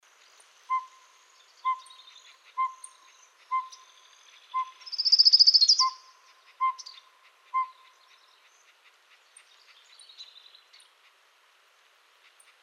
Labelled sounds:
Northern Pygmy Owl (Glaucidium californicum)
- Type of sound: song
- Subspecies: pinicola
- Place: Heliograph Peak, Pinaleno Mtns, Graham County, Arizona, United States
- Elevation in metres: 2700
- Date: 2015-06-04 06:42